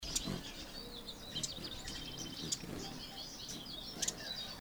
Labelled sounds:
Broad-billed Hummingbird (Cynanthus latirostris)
- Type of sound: call
- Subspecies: magicus
- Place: Portal, Arizona, United States
- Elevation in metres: 1400
- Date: 2009-05-29 18:24